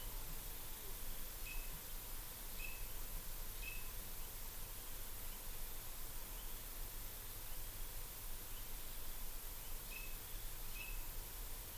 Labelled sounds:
Green-winged Teal (Anas carolinensis)
- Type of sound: call
- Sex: male
- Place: Foam Lake No. 276 (near Margo), Division No. 10, Saskatchewan, Canada
- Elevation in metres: 550
- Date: 2014-06-27 22:00